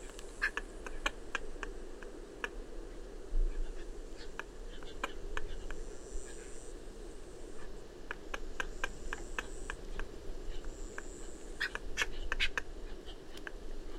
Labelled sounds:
Brown Booby (Sula leucogaster)